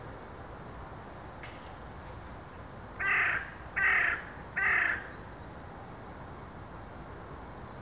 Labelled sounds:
Carrion Crow (Corvus corone)
- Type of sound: call, flight call
- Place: Arrondissement de la Rochelle (near Saint-Xandre), Charente-Maritime, Nouvelle-Aquitaine, France
- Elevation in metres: 20
- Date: 2023-12-23 17:31